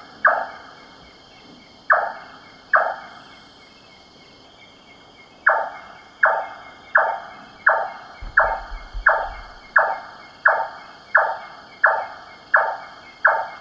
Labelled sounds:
Large-tailed Nightjar (Caprimulgus macrurus)
- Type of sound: song